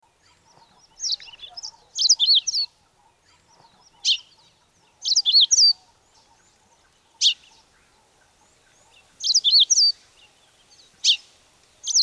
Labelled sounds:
Yellow-fronted Canary (Crithagra mozambica)
- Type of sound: call, song
- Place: Gambela, trail from the Metu road to the Baro River, Ethiopia
- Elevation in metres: 460
- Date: 2014-12-14 16:00
- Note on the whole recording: song? and calls from a bird perched up in weedy growth at the edge of secondary forest